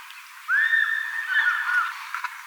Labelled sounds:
African Fish Eagle (Haliaeetus vocifer)
- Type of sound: call
- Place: Lake Naivasha, Nakuru County, Kenya
- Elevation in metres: 1900
- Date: 2022-04-12 11:30
- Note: one call